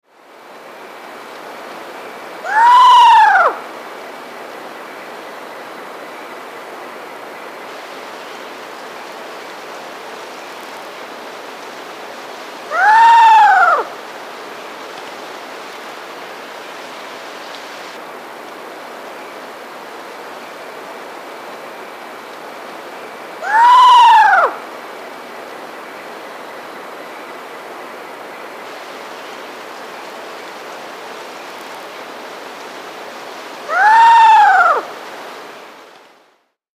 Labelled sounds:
Tawny-browed Owl (Pulsatrix koeniswaldiana)
- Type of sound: call
- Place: Hotel do Ype, Itatiaia National Park, Brazil
- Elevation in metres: 1000
- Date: 2012-08-06 08:00